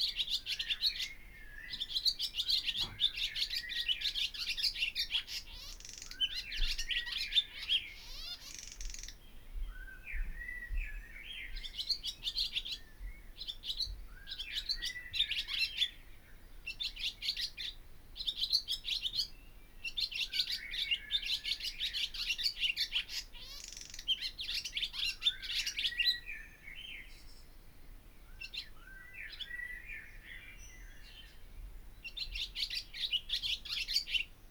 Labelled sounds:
Barn Swallow (Hirundo rustica)
- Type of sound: song